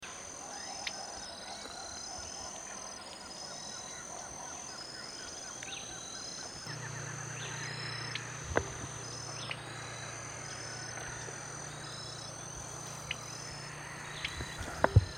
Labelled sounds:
Black-backed Water Tyrant (Fluvicola albiventer)
- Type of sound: call
- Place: Vila Bela da Santíssima Trindade, State of Mato Grosso, Brazil
- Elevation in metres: 200
- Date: 2020-11-05 08:00